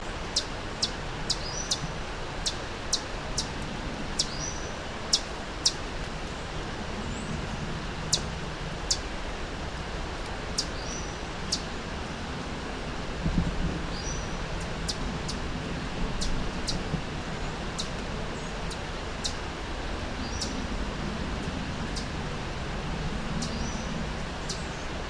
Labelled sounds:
Rufous-capped Brushfinch (Atlapetes pileatus)
- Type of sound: call
- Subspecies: pileatus
- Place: Mex DF entrance Desierto de los Leones, Mexico
- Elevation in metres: 2900
- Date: 2016-07-09 10:00
- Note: wildtronics mono amplified DR 05 tripod